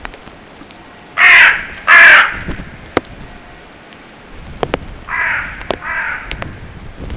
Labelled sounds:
Carrion Crow (Corvus corone)
- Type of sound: nocturnal flight call
- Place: Arrondissement de Mulhouse (near Hagenthal-le-Haut), Haut-Rhin, Grand Est, France
- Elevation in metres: 380
- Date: 2024-03-24 21:00